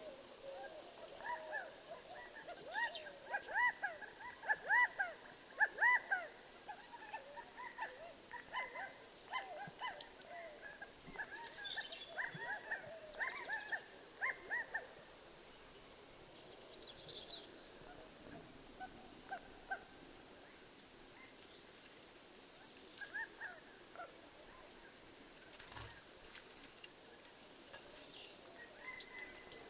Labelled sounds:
California Quail (Callipepla californica)